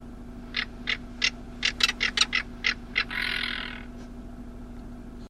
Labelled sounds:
Crested Caracara (Caracara plancus)
- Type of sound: song
- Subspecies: plancus
- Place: Serra da Canastra, Minas Gerais, Brazil
- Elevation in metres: 1500
- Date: 2018-05-01 11:00